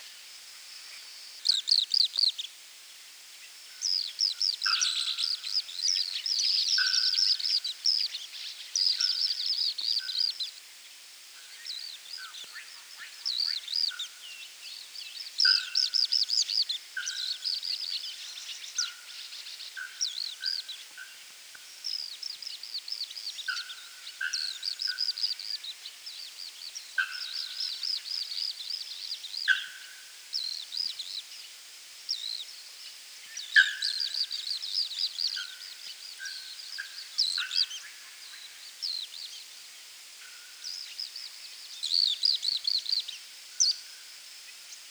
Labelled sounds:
Grey-rumped Swift (Chaetura cinereiventris)
- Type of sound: call, song
- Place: Bopiranga, Itanhaém, São Paulo, Brazil
- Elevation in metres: 10
- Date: 1994-08-27 10:40
- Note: DCB 051-3